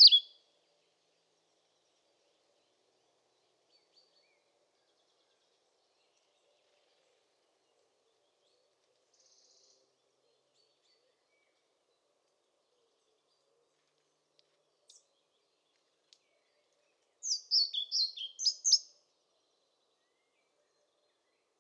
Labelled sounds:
European Pied Flycatcher (Ficedula hypoleuca)
- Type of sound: song